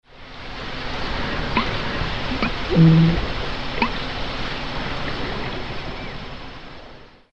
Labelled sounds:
Pinnated Bittern (Botaurus pinnatus)
- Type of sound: song
- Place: San Javier, Santa Fe, Argentina
- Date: 2006-12-15